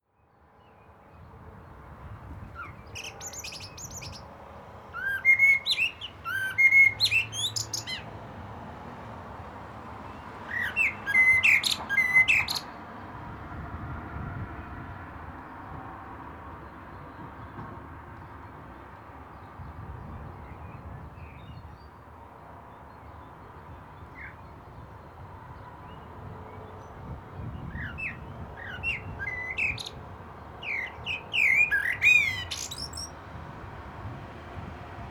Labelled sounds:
Common Blackbird (Turdus merula)
- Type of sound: song
- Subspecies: merula
- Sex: male
- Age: adult
- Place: Hochdorf / Enz, Baden-Württemberg, Germany
- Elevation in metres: 360
- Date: 2022-03-16 18:07